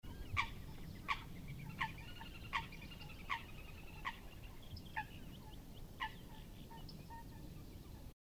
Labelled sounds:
Eurasian Coot (Fulica atra)
- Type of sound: call
- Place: Sultan Marshes, Kayseri, Turkey
- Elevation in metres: 1100
- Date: 2018-03-18 11:00